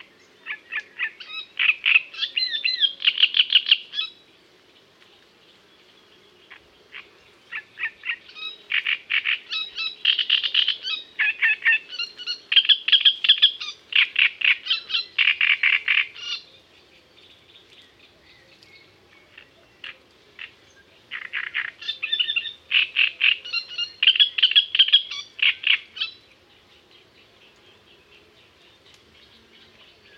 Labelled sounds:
Great Reed Warbler (Acrocephalus arundinaceus)
- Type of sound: song